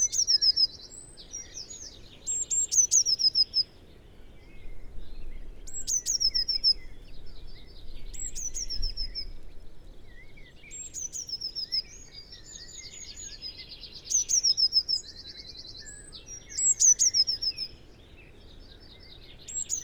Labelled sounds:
Eurasian Blue Tit (Cyanistes caeruleus)
- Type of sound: song